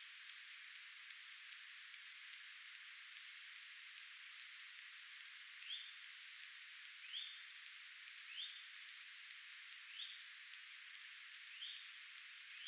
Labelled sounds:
Common Chiffchaff (Phylloscopus collybita)
- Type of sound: call